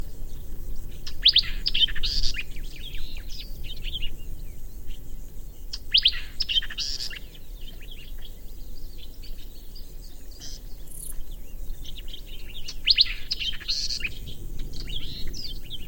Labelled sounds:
White-eyed Vireo (Vireo griseus)
- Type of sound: song
- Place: General Bravo, Nuevo León, Mexico
- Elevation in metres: 260
- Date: 2017-07-17 10:30